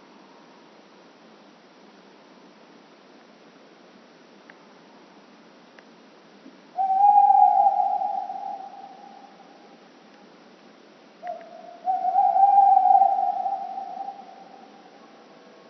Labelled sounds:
Tawny Owl (Strix aluco)
- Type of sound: song